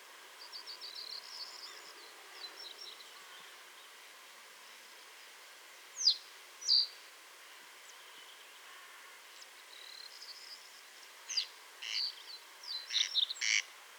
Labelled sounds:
Common Reed Bunting (Emberiza schoeniclus)